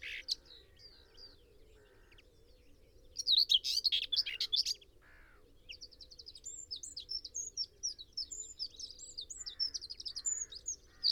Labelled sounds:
Common Whitethroat (Curruca communis)
- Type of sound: song